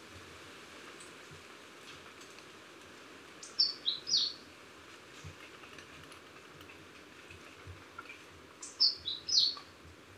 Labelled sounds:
Claudia's Leaf Warbler (Phylloscopus claudiae)
- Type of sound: Song and calls